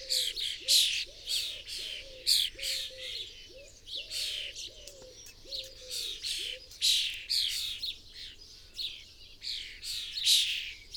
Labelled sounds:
Common Starling (Sturnus vulgaris)
- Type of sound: call